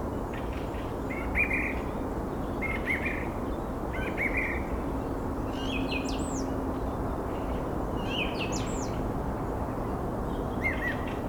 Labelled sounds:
Song Thrush (Turdus philomelos)
- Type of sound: song